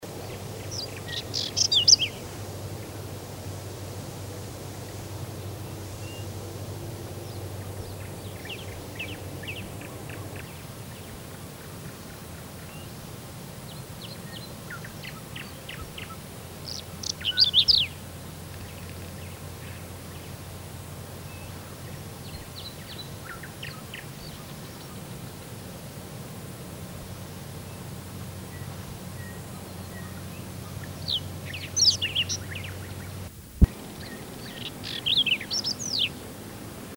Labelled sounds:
Whinchat (Saxicola rubetra)
- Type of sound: song
- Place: Porsemosen, Denmark
- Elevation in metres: 10
- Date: 1982-05-14